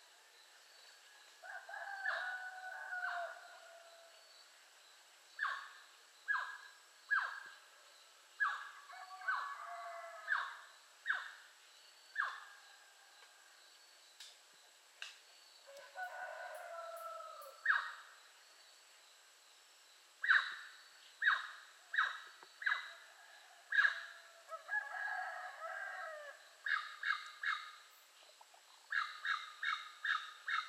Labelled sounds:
Black-throated Magpie-Jay (Calocitta colliei)
- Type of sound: call
- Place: Copala, Concordia, Sinaloa, Mexico
- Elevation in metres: 500
- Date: 2019-04-20 05:45
- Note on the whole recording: four types of calls in succession; not seen; interval altered at 1:21; bad rooster regularly; I thought it was a cacique at first; this species is often the first to vocalize if flycatchers are not giving dawn songs